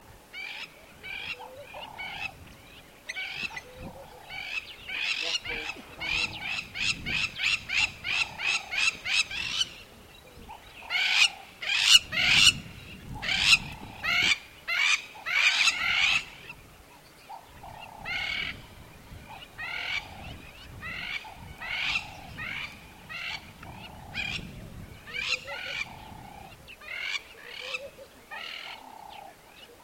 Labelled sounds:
Crowned Lapwing (Vanellus coronatus)
- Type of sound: alarm call, call, flight call
- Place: Okaukuejo, Oshana Region, Namibia
- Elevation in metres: 1100
- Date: 2017-02-21 17:00